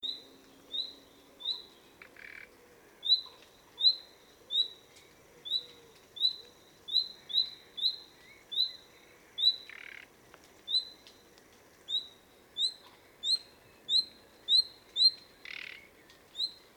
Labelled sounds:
Common Nightingale (Luscinia megarhynchos)
- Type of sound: alarm call
- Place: Bernissart, Hainaut, Région wallonne, Belgium
- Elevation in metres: 20
- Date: 2014-06-20 19:00
- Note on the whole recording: Alarm call of an adult. Telinga Pro 5, little rain condition